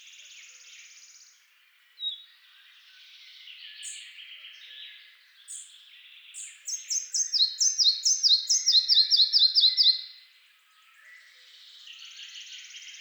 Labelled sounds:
Red-breasted Flycatcher (Ficedula parva)
- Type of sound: song